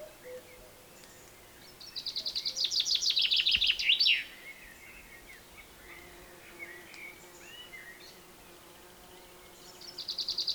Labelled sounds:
Common Chaffinch (Fringilla coelebs)
- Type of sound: song